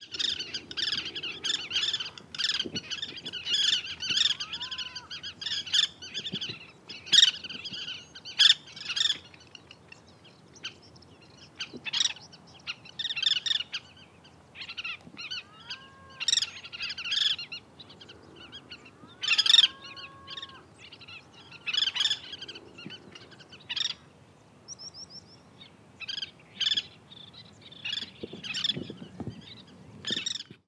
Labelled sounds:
Collared Pratincole (Glareola pratincola)
- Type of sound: flight call
- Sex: male
- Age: adult
- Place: Salgados do Fialho (ETAR de Faro), Faro District, Portugal
- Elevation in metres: 0
- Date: 2023-04-28 08:12